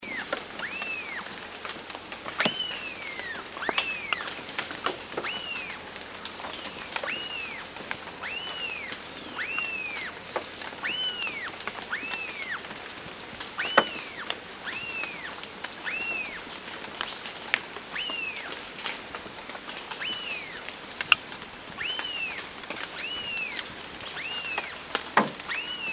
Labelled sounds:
Red-billed Curassow (Crax blumenbachii)
- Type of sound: call
- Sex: male
- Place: Cupido & Refugio Farm, Linhares, state of Espírito Santo, SE Brazil., Brazil
- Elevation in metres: 40
- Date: 2009-07-06